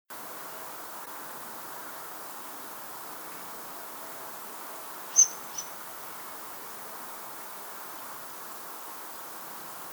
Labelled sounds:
Eurasian Coot (Fulica atra)
- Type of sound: flight call, nocturnal flight call
- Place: Arnhem, Arnhem, Gelderland, Netherlands
- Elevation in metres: 10
- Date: 2019-03-05 23:20